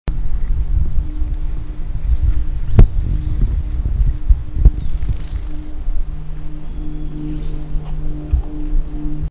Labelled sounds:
Turquoise Dacnis (Dacnis hartlaubi)
- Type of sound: song
- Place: Tena, Laguna de pedro palo, Cundinamarca, Colombia
- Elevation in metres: 1950
- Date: 2011-12-19 08:00